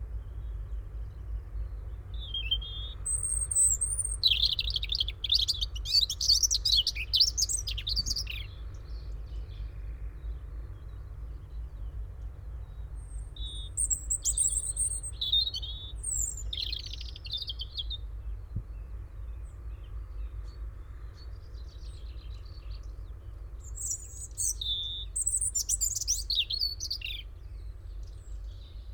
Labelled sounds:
European Robin (Erithacus rubecula)
- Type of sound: song